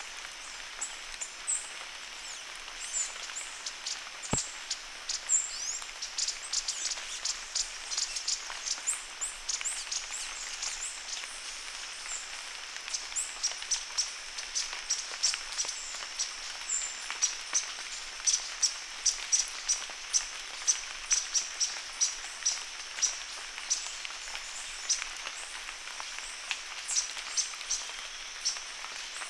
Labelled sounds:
Dusky-faced Tanager (Mitrospingus cassinii)
- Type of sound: call
- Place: San Miguel de los Bancos (near Escalera), Cantón San Miguel de Los Bancos, Pichincha, Ecuador
- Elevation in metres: 750
- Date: 2023-11-19 07:17